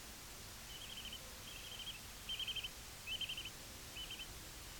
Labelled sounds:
Eurasian Stone-curlew (Burhinus oedicnemus)
- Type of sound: nocturnal flight call
- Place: Arrondissement de Poitiers (near Liniers), Vienne, Nouvelle-Aquitaine, France
- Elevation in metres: 130
- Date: 2021-10-28 00:30